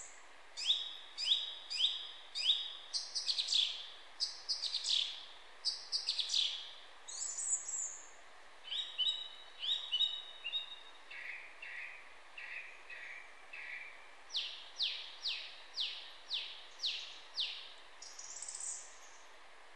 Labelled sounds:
Song Thrush (Turdus philomelos)
- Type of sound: song